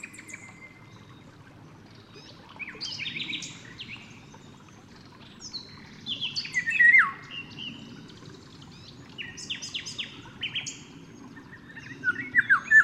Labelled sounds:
Eurasian Golden Oriole (Oriolus oriolus)
- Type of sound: song